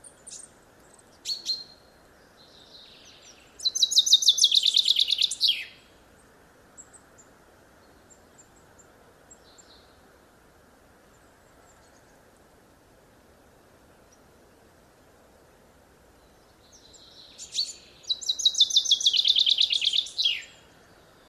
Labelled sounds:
Common Chaffinch (Fringilla coelebs)